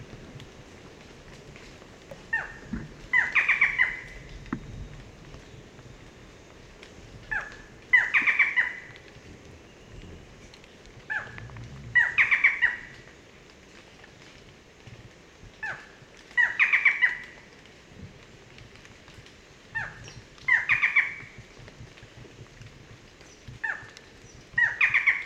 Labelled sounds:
Barred Forest Falcon (Micrastur ruficollis)
- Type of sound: call